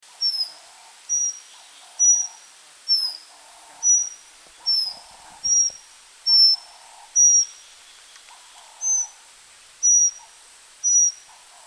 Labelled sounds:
Arnot's Chat (Myrmecocichla arnotti)
- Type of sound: call
- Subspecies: arnotti
- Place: Liwonde NP southern area, Machinga, Southern Region, Malawi
- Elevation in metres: 480
- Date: 2015-12-06 07:49